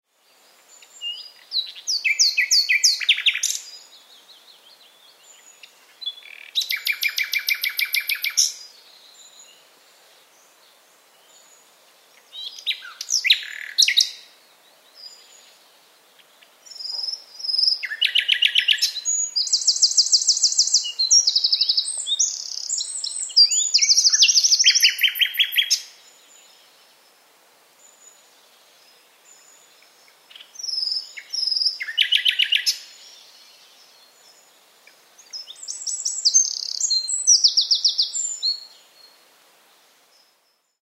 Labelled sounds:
Common Nightingale (Luscinia megarhynchos)
- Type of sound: song
- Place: Vogelbos O, Meijendel, Wassenaar, ZH, Netherlands
- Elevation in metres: 6
- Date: 2011-05-11 08:05
- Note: [52.129, 4.329]